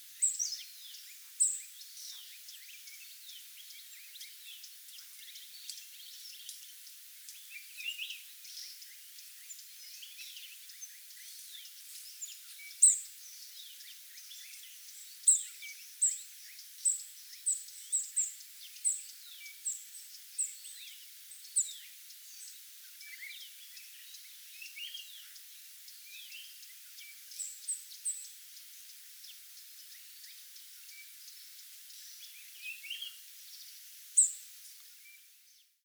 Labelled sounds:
Olive-backed Pipit (Anthus hodgsoni)
- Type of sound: call